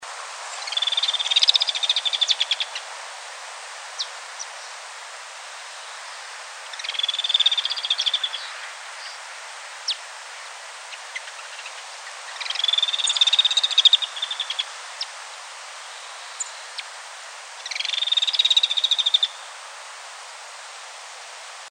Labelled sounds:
Buff-breasted Earthcreeper (Upucerthia validirostris)
- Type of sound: song
- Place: El Infiernillo, Tucuman, Argentina
- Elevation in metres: 3050
- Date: 2006-12-14 10:14